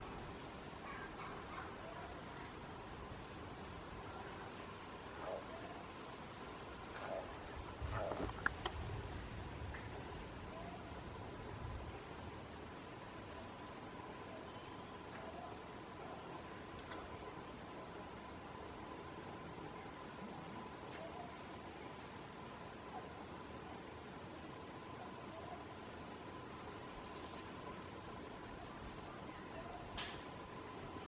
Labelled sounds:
Golden-collared Toucanet (Selenidera reinwardtii)
- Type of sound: song
- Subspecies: reinwardtii
- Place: Serranía de los Churumbelos Auka-Wasi, Sendero Fin del Mundo Mocoa, Putumayo, Colombia
- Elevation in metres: 1000
- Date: 2016-12-23 14:30